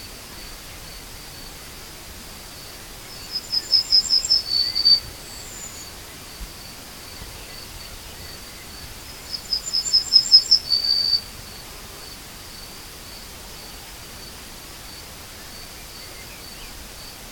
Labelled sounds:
Yellowhammer (Emberiza citrinella)
- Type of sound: song